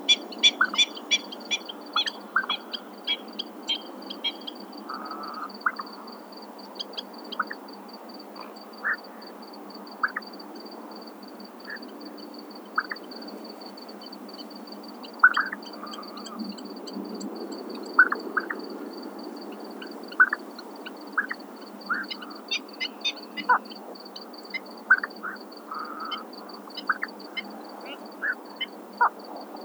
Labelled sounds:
Lichtenstein's Sandgrouse (Pterocles lichtensteinii)